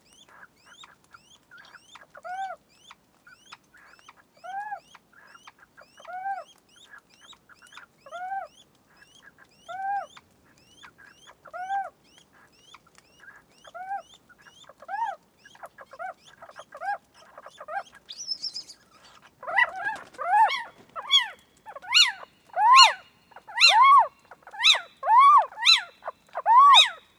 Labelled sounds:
Little Owl (Athene noctua)
- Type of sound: call